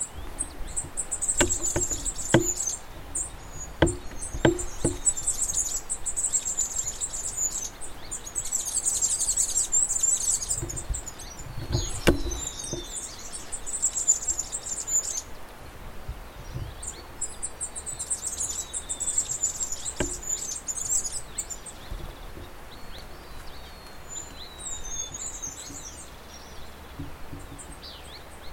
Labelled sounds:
Masked Flowerpiercer (Diglossa cyanea)
- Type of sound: song